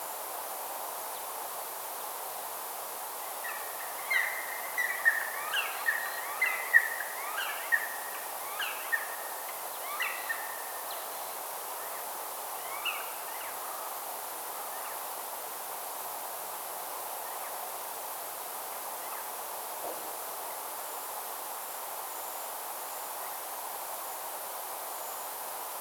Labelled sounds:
Black Woodpecker (Dryocopus martius)
- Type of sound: call
- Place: Suburbs of Sapporo, Hokkaido, Japan
- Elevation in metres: 60
- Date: 2024-02-10 06:38
- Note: 3 songs and 1 flight call, 5 minutes before this call, klije (klii-eh) calls were heard at least 10 times until 6 minutes after this call. HPF